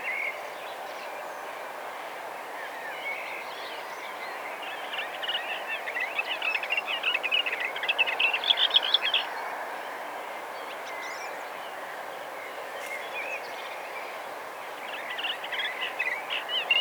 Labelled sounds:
Booted Warbler (Iduna caligata)
- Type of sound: song